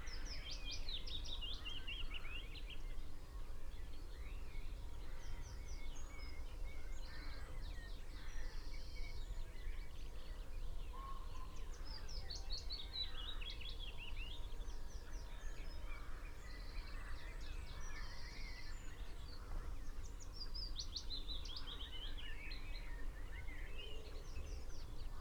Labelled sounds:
Willow Warbler (Phylloscopus trochilus)
- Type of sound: song